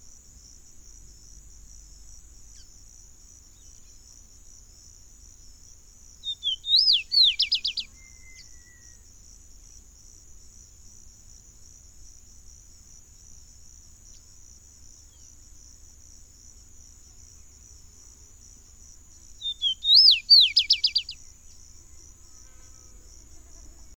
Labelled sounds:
Rufous-collared Sparrow (Zonotrichia capensis)
- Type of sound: song